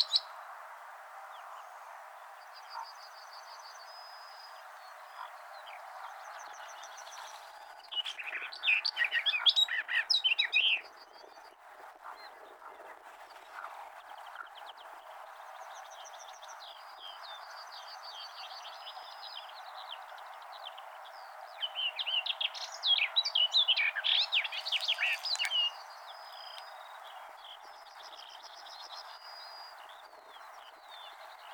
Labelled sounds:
Barred Warbler (Curruca nisoria)
- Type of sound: song